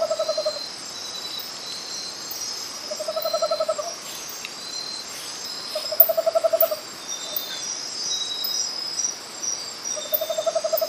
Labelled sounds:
Tropical Screech Owl (Megascops choliba)
- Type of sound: song